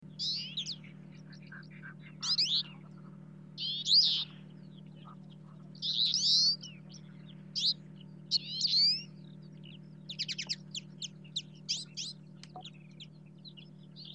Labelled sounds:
Twite (Linaria flavirostris)
- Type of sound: call
- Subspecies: pipilans
- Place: Fair Isle, Shetland Islands, Scotland, United Kingdom
- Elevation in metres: 30
- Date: 2016-05-23 14:30